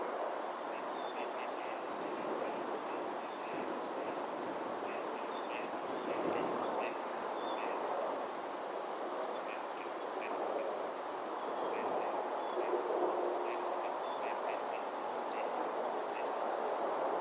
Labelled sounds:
Gadwall (Mareca strepera)
- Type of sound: nocturnal flight call
- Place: Gent, Oost-Vlaanderen, Vlaanderen, Belgium
- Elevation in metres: 10
- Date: 2020-03-28 03:56
- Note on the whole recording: This anas spec. flew over my house in the city. Then there's also a higher pitched sound of a bird flying with this group of ducks. Any guesses? Thanks Edit: Solved in forum